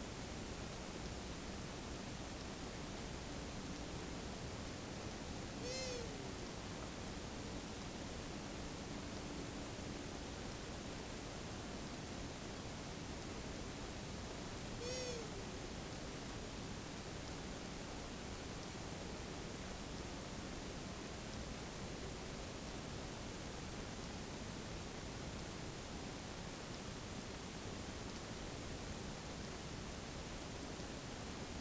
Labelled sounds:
Long-eared Owl (Asio otus)
- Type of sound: song